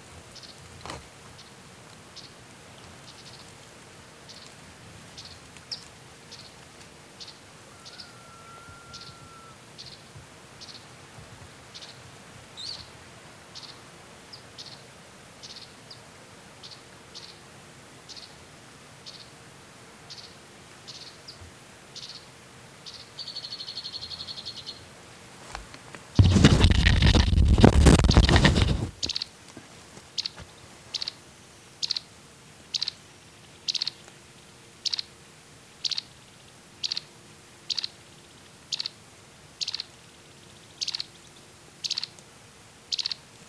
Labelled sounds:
White-throated Tyrannulet (Mecocerculus leucophrys)
- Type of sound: dawn song